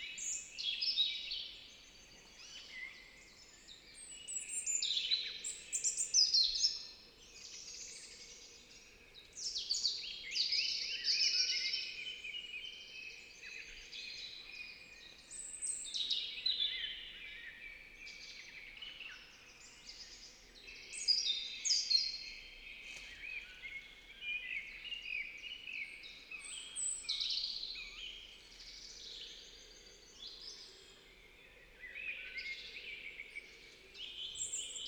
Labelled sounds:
European Robin (Erithacus rubecula)
- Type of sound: song